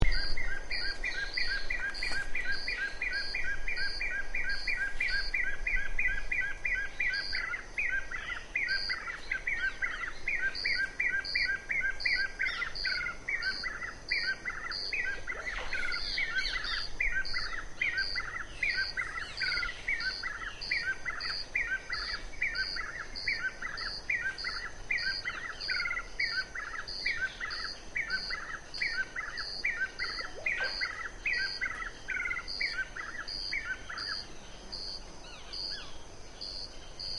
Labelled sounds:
Black-fronted Nunbird (Monasa nigrifrons)
- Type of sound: song
- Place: Manu Learning Center, Madre de Dios, Peru
- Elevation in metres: 500
- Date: 2011-06-03 07:00
- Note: same bird and recording session as XC122308, but a little louder here. still the rollicking vocalization sequence